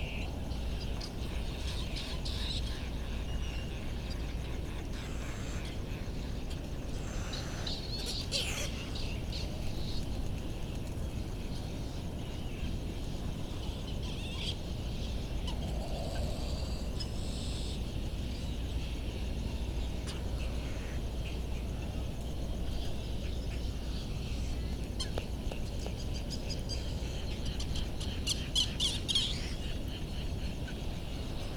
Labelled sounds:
Bonin Petrel (Pterodroma hypoleuca)